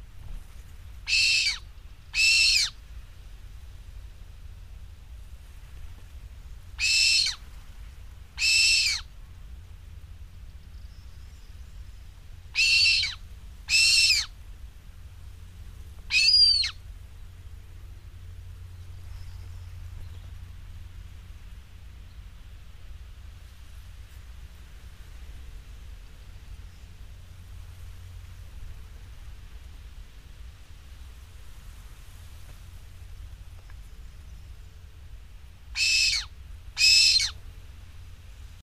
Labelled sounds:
Montagu's Harrier (Circus pygargus)
- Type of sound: call